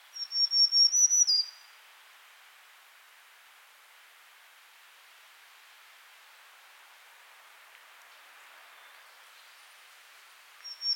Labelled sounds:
Black-throated Green Warbler (Setophaga virens)
- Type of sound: song